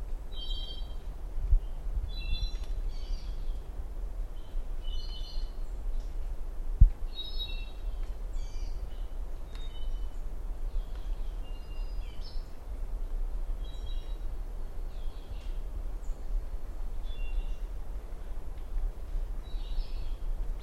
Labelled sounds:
Andean Solitaire (Myadestes ralloides)
- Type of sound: song